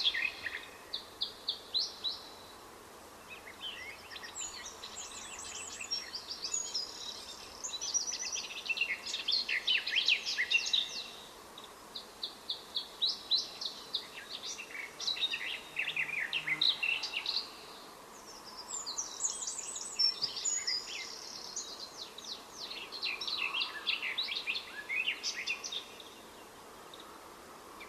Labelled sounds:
Garden Warbler (Sylvia borin)
- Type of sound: song